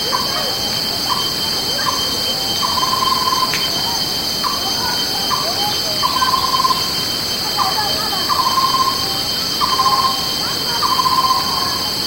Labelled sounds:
Blue-throated Barbet (Psilopogon asiaticus)
- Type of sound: call
- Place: Manmao, Arunachal Pradesh, India
- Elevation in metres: 550
- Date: 2013-10-16 15:40